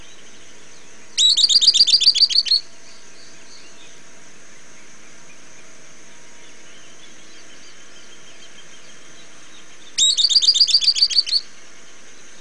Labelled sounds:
Southern Beardless Tyrannulet (Camptostoma obsoletum)
- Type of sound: song
- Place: Sitio Tomio, Salete, Santa Catarina State, Brazil
- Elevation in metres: 460
- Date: 2010-09-30 09:45